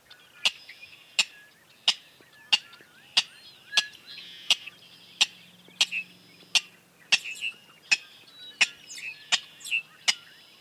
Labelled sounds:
King Rail (Rallus elegans)
- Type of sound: call